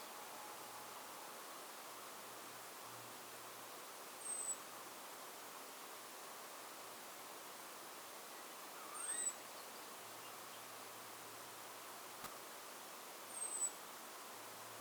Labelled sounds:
European Robin (Erithacus rubecula)
- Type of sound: call